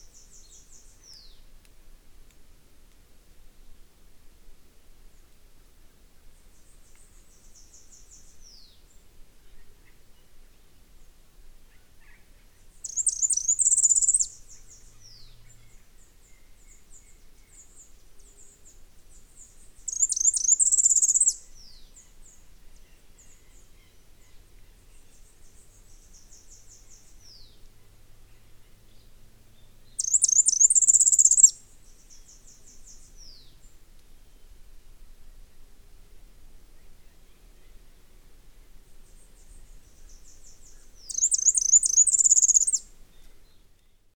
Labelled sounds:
Tropical Parula (Setophaga pitiayumi)
- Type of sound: song